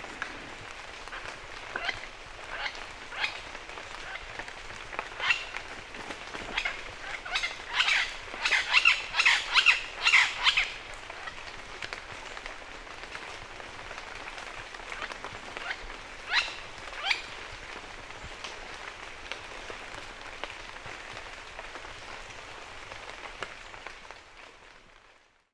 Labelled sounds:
Blond-crested Woodpecker (Celeus flavescens)
- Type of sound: call